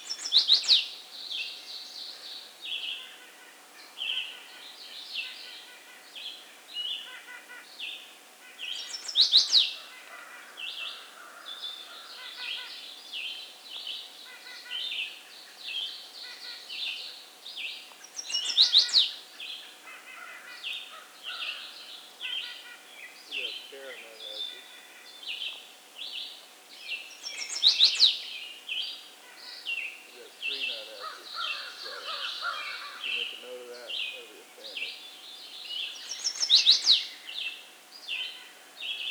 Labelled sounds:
Chestnut-sided Warbler (Setophaga pensylvanica)
- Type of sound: song